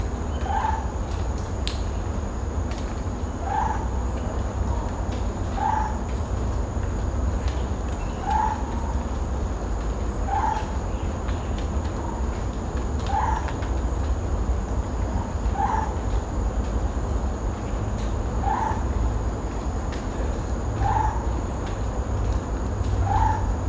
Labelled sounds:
Lineated Barbet (Psilopogon lineatus)
- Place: Mount Faber Park, Singapore
- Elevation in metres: 100
- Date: 2020-11-07 17:30
- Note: calling from the canopy in the evening